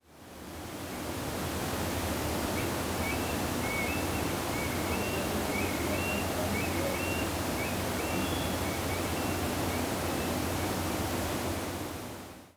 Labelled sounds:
Eurasian Stone-curlew (Burhinus oedicnemus)
- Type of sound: nocturnal flight call
- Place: Santa Maria, Mato Santo Espírito(near Tavira), Tavira, Faro, Portugal
- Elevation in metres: 30
- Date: 2020-04-09 04:09